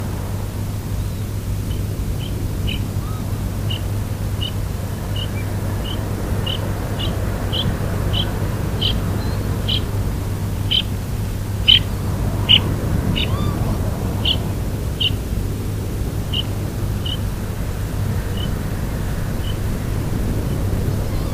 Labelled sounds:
Pectoral Sandpiper (Calidris melanotos)
- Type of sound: flight call
- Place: Ireland (near Tacumshane), Wexford, County Wexford, Ireland
- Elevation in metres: 0
- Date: 2021-09-15 09:00